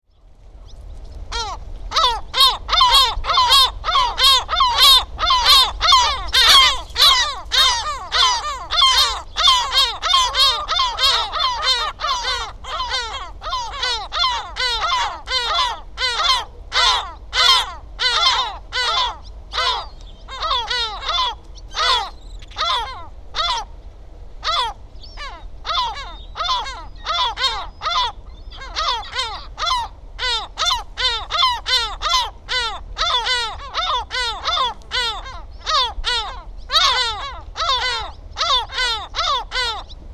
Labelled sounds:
Yellow-legged Gull (Larus michahellis)
- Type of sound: alarm call, call
- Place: Enseada de Espiñeiro, Arousa, Pontevedra, Galicia, Spain
- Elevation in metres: 0
- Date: 2022-07-19 19:00